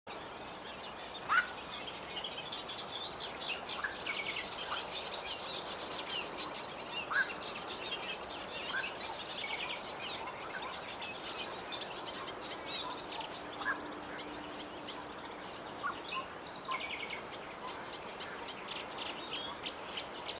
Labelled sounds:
Black-crowned Night Heron (Nycticorax nycticorax)
- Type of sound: flight call
- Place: charca de diego puertas, los palacios, sevilla, andalucía, Spain
- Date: 2015-05-20
- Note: Esta charca fue causada por unas estracciones de grava que pusieron al descubierto una surgencia de agua. El lugar, posteriormente, fue colonizado por un gran tarajal y se formó una colonia de ardéidos, sobre todo Bubulcu Ibis, Nicticorax Nicticorax y Egretta Garzetta. Antaño la charca estaba rodeada de olivares y viñedos donde habitaba una gran población de Cercotrichas Galactotes, pero hoy día esos cultivos han sido sustituídos por algodón sobre todo. Además han aparecido casas y chalés en la zona dando como resultado una degradación del entorno